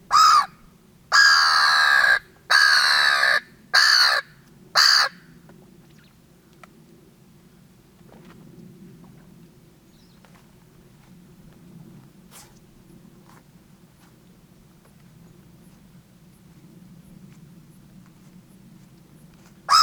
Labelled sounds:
Black-headed Gull (Chroicocephalus ridibundus)